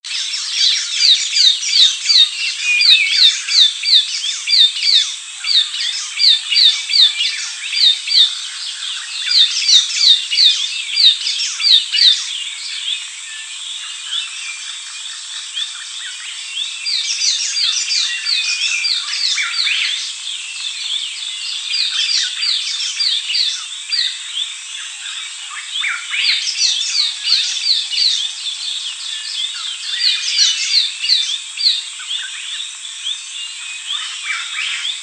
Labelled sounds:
Red-capped Forest Warbler (Artisornis metopias)
- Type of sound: song
- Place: Chervemba-area_unspecified_meters, Ndundulu Forest, Udzungwa Mts, Tanzania
- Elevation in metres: 2130
- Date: 1991-12-03 05:40